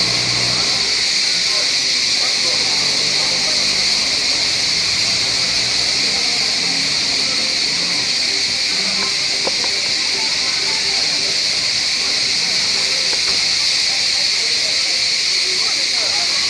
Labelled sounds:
Amur Falcon (Falco amurensis)
- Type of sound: flight call